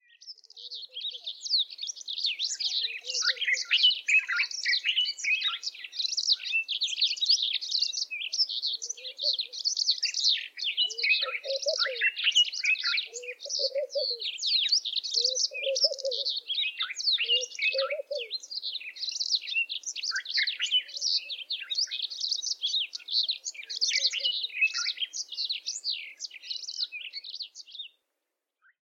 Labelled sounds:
Yellow Canary (Crithagra flaviventris)
- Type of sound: song
- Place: Maquassi Hills Local Municipality, Southern DC, North West, South Africa
- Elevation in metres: 1400
- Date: 2021-07-31 07:00